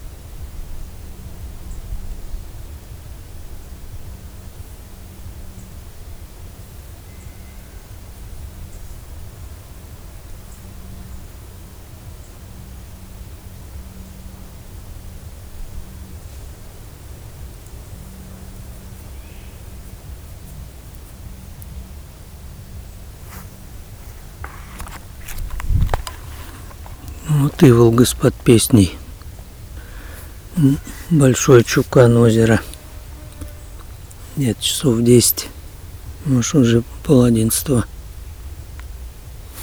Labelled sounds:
Eurasian Golden Oriole (Oriolus oriolus)
- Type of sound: song